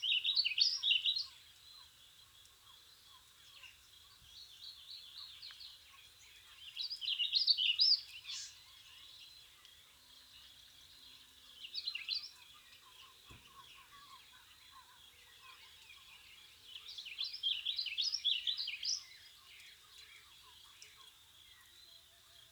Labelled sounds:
Warbling Vireo (Vireo gilvus)
- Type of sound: song